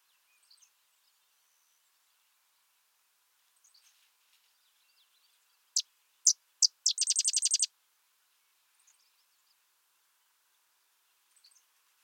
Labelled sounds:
Sedge Wren (Cistothorus stellaris)